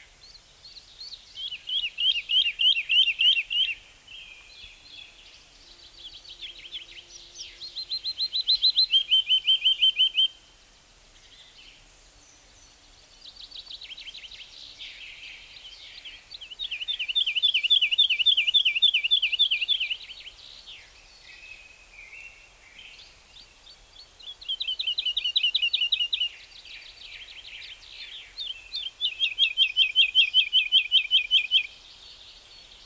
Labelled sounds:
Woodlark (Lullula arborea)
- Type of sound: song